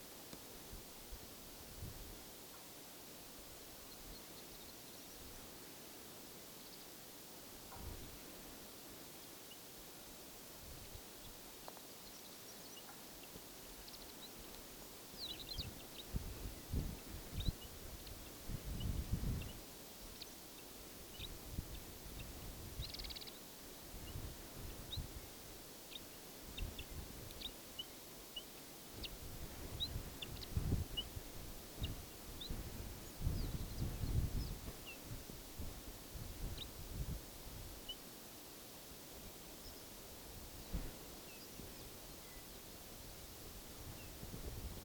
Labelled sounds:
Thick-billed Longspur (Rhynchophanes mccownii)
- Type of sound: call